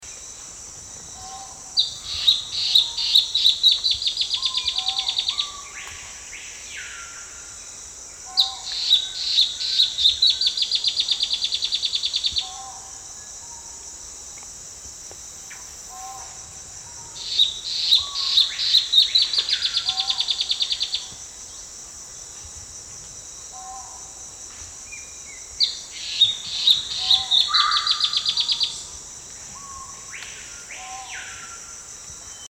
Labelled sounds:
Striated Antbird (Drymophila devillei)
- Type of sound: song
- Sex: male
- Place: Ramal do Noca, Rio Branco, Acre, Brazil
- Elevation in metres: 200
- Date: 2018-07-31 07:00